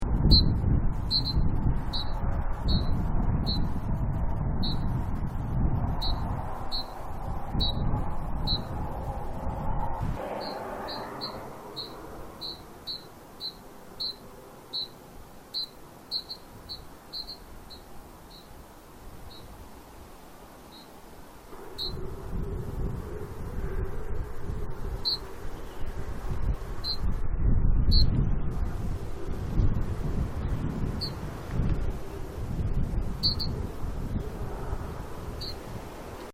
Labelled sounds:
Canyon Wren (Catherpes mexicanus)
- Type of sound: call
- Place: El Morro National Monument, Cibola County, New Mexico, United States
- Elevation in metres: 2200
- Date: 2016-10-01 10:30
- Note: Buzzy sounds made while foraging at base of cliff